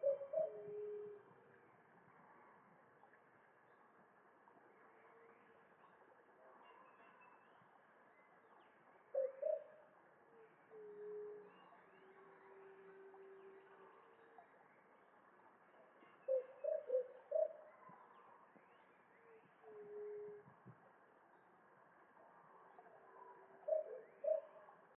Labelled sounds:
Russet-crowned Motmot (Momotus mexicanus)
- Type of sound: call